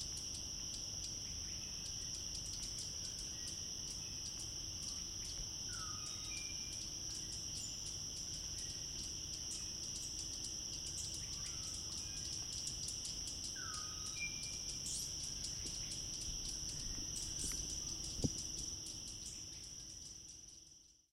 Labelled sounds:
Andaman Flowerpecker (Dicaeum virescens)
- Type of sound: call